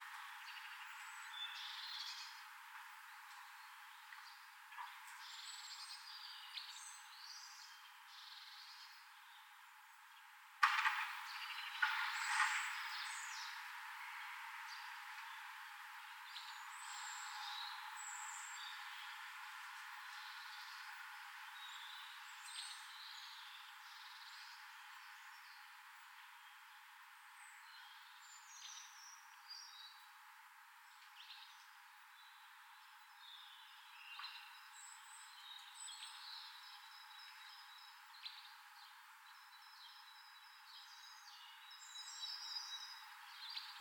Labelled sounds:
Great Tit (Parus major)
- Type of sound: call
- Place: Bobingen / Schwettinger -in Bayern, Germany
- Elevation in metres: 516
- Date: 2021-02-04